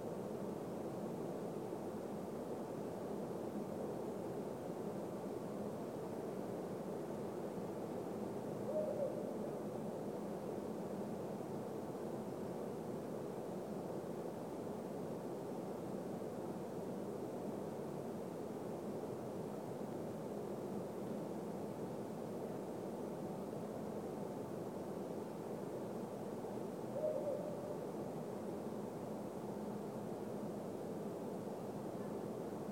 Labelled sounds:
Himalayan Owl (Strix nivicolum)
- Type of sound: song